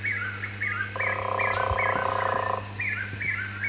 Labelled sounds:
Rufous-headed Woodpecker (Celeus spectabilis)
- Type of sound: song
- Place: Cocha Cashu Biological Station, Manu National Park, Peru
- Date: 2001-10-02
- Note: single loud crisp drum. Habitat: Evergreen lowland forest, Flood plain forest. Ref: CC9B633